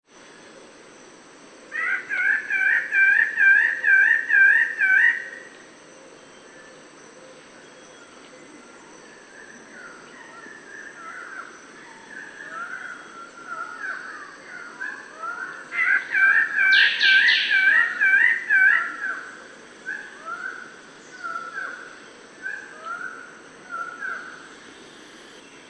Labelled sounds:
King Bird-of-paradise (Cicinnurus regius)
- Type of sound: call
- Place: Nimbokrang, Papua, New Guinea, Indonesia
- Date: 2009-07-15
- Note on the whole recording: Call from display tree